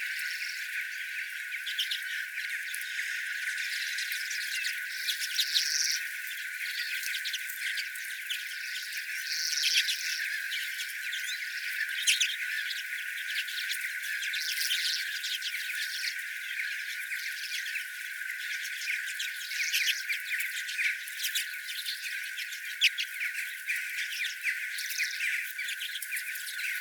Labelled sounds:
Arctic Redpoll (Acanthis hornemanni)